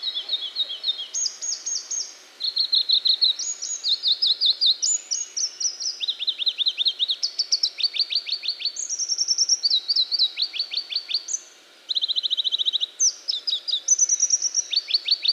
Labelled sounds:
Pallas's Leaf Warbler (Phylloscopus proregulus)